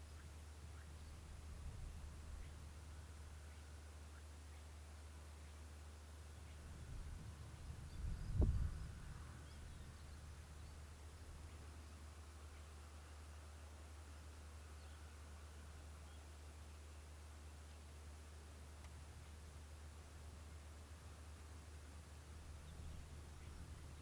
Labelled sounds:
Spotted Crake (Porzana porzana)
- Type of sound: song